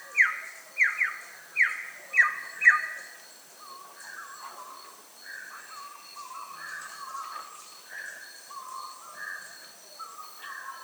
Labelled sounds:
Scarlet-rumped Cacique (Cacicus microrhynchus)